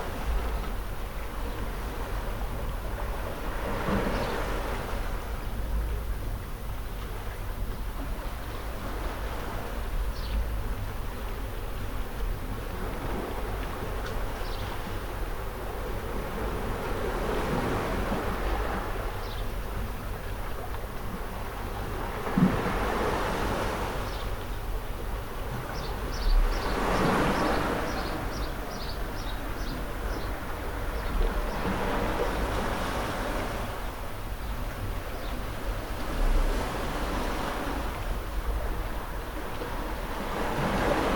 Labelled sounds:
Mediterranean Flycatcher (Muscicapa tyrrhenica)
- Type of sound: call